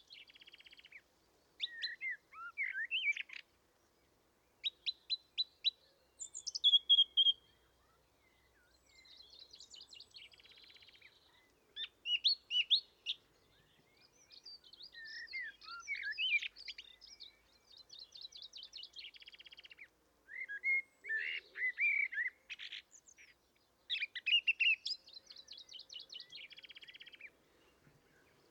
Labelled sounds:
Song Thrush (Turdus philomelos)
- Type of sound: song